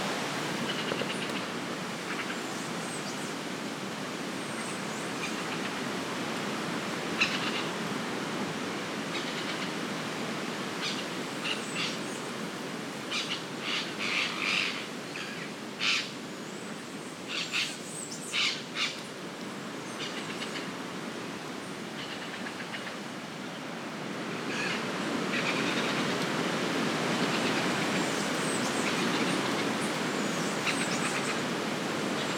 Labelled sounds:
Red-necked Amazon (Amazona arausiaca)
- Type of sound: begging call